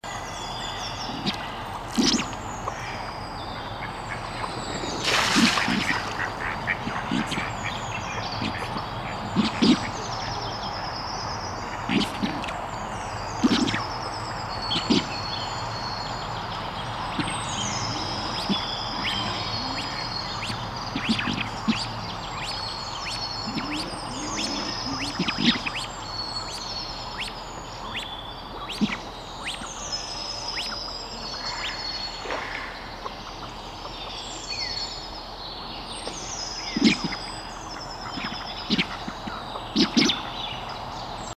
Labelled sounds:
Mandarin Duck (Aix galericulata)
- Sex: male
- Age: adult
- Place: Berlin, Spandau Forest, Germany
- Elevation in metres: 30
- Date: 2022-03-15 09:14
- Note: Several males and females gathered on small pond in forest near feeding site. Males show courtship behaviour